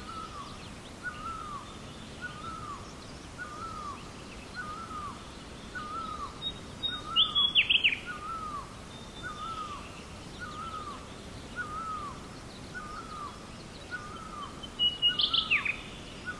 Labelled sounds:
Great Barbet (Psilopogon virens)